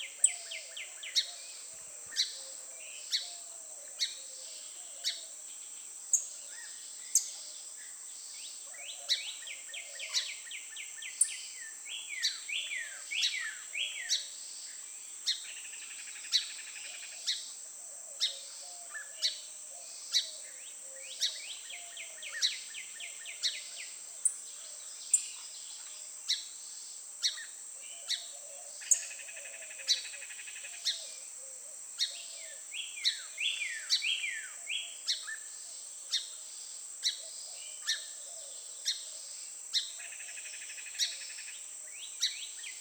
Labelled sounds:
Song Sparrow (Melospiza melodia)